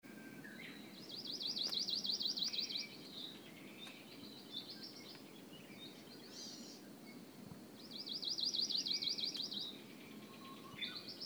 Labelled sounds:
Oahu Amakihi (Chlorodrepanis flava)
- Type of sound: song
- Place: Waipahu, Honolulu County, Hawaii, United States
- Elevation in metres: 850
- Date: 2015-12-29 11:00